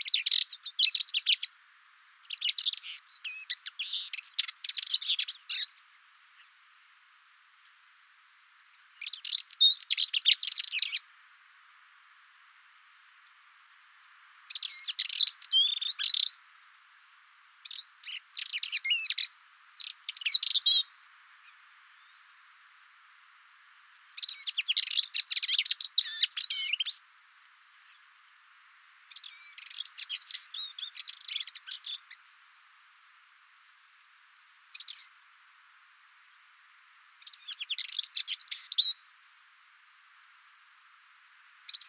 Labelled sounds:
Moltoni's Warbler (Curruca subalpina)
- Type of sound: song